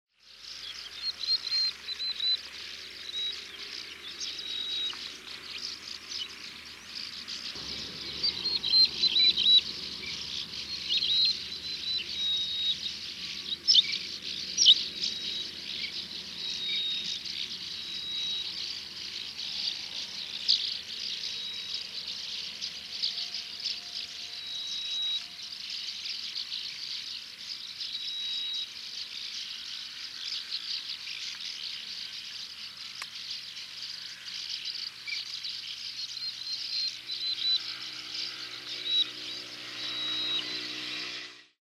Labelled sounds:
Ashy-crowned Sparrow-Lark (Eremopterix griseus)
- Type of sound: song
- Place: Roopvas, India
- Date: 2019-04-07 16:00
- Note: Song from the ground